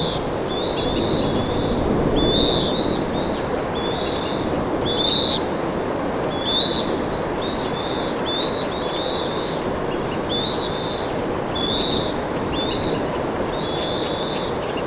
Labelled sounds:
Western Wood Pewee (Contopus sordidulus)
- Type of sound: call